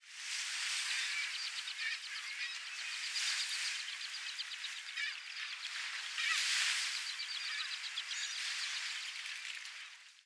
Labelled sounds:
White-chinned Petrel (Procellaria aequinoctialis)
- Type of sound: call
- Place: 8 km off of Valparaiso, V Region, Chile
- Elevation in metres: 0
- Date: 2019-10-13 11:00
- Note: A group of white-chinned petrels sang these calls when they were calmly over the sea surface. I understood as a collective call